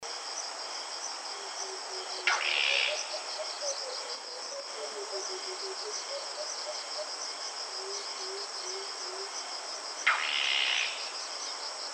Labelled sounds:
Purple-winged Roller (Coracias temminckii)
- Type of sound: call
- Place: Toraut, Sulawesi, Indonesia
- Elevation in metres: 240
- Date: 2014-08-19 10:18